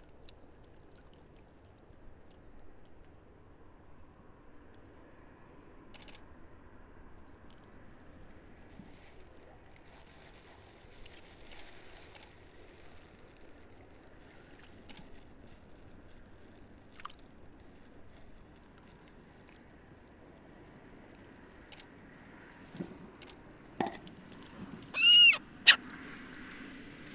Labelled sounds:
Dolphin Gull (Leucophaeus scoresbii)
- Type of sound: call